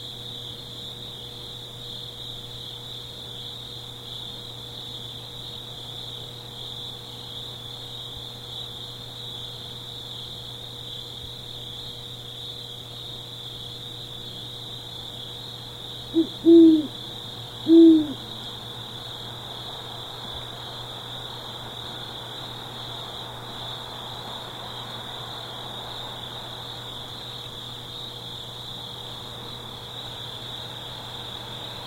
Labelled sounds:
Great Horned Owl (Bubo virginianus)
- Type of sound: call